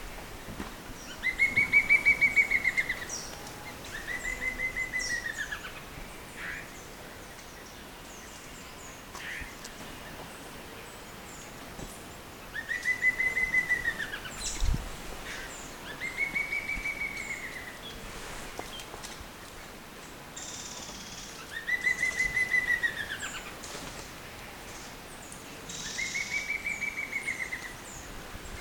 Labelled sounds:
Spot-breasted Antvireo (Dysithamnus stictothorax)
- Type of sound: song
- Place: Duas Barras, Duas Barras, Rio de Janeiro, Brazil
- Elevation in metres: 600
- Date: 2022-09-18 09:30